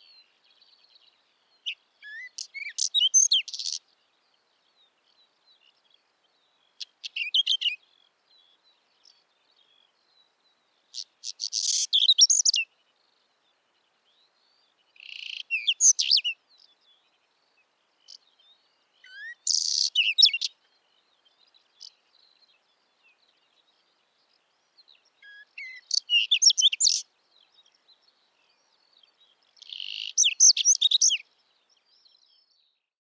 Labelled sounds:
Whinchat (Saxicola rubetra)
- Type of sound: song